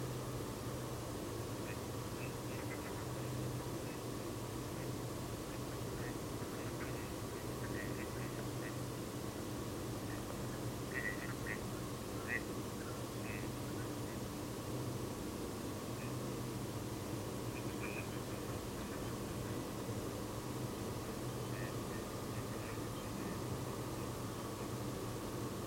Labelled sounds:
Gadwall (Mareca strepera)
- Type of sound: call, flight call, nocturnal flight call
- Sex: female, male
- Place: Great Britain (near Scopwick), Lincolnshire, England, United Kingdom
- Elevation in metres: 20
- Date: 2021-03-04 23:49